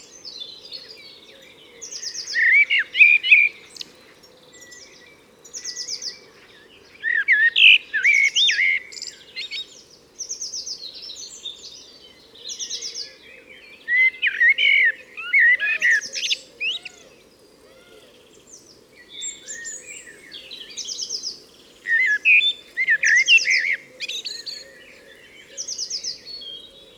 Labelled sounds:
Common Blackbird (Turdus merula)
- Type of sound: song